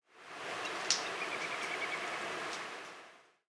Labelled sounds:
Little Grebe (Tachybaptus ruficollis)
- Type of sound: nocturnal flight call
- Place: Cordes-sur-Ciel, Tarn, Occitanie, France
- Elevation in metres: 280
- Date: 2024-02-26 19:50